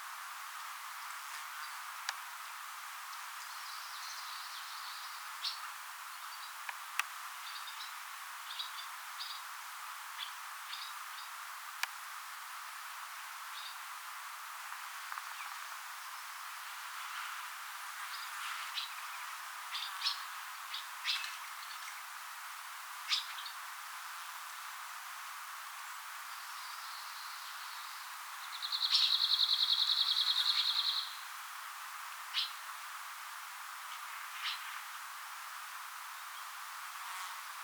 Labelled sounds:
Arctic Warbler (Phylloscopus borealis)
- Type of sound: song